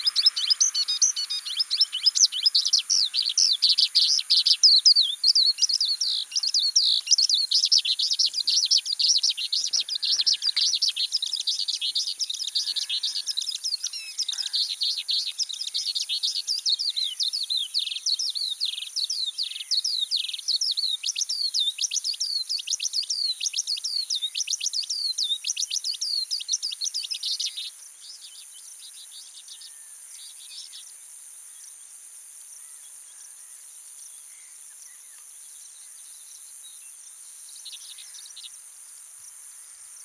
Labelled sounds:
Oriental Skylark (Alauda gulgula)
- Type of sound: song